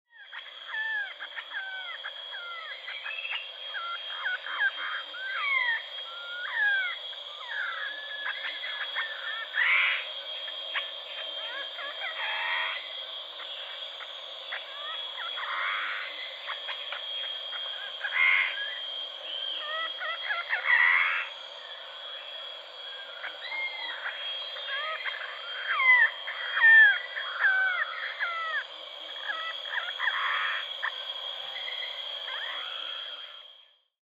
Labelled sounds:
Raffles's Malkoha (Rhinortha chlorophaea)
- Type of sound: call
- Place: Swamp loop. Taman Negara, Pahang, Malaysia
- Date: 2014-06-04 17:00